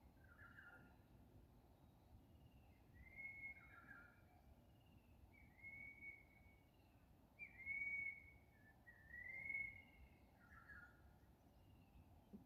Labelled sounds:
Fan-tailed Cuckoo (Cacomantis flabelliformis)